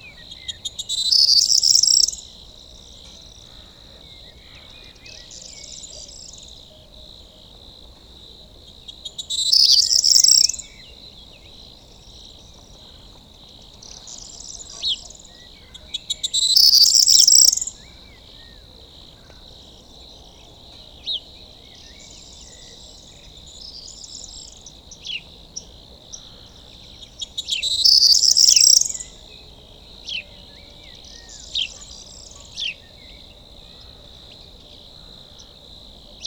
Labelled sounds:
Corn Bunting (Emberiza calandra)
- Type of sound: song